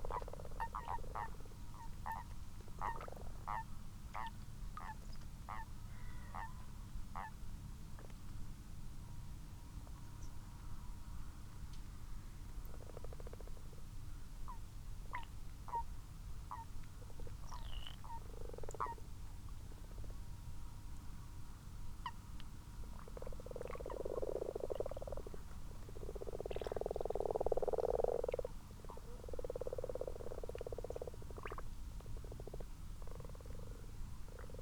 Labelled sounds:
Common Frog (Rana temporaria)
- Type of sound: advertisement call